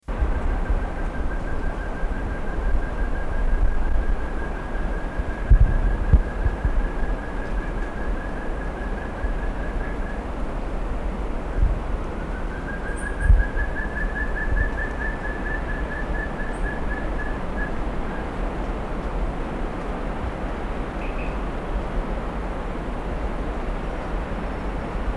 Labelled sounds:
Barred Antthrush (Chamaeza mollissima)
- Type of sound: song
- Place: Ecuador Reserva Tapichalaca, Valladolid, Zamora-Chinchipe, Ecuador
- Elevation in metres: 2300
- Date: 2005-04-04 13:00